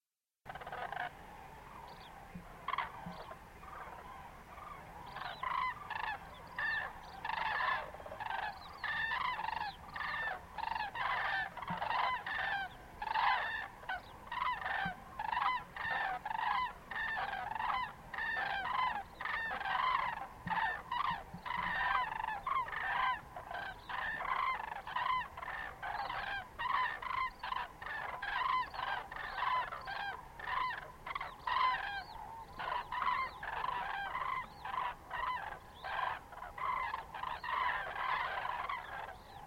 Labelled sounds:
Common Crane (Grus grus)
- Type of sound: flight call
- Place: Hortobágy, Hungary
- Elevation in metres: 85
- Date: 2008-10-25 17:31